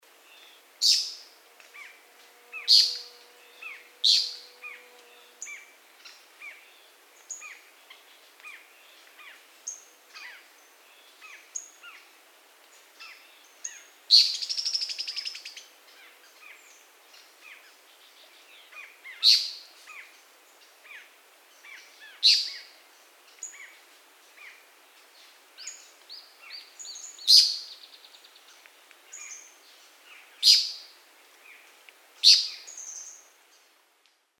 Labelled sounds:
Pale-browed Treehunter (Cichlocolaptes leucophrus)
- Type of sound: call
- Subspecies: holti
- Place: Boraceia Biological Station, SP state, Brazil
- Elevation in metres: 825
- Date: 2000-04-05 07:48
- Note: Montane forest. This is Call A in our DVD-ROM 'Birds of Brazil'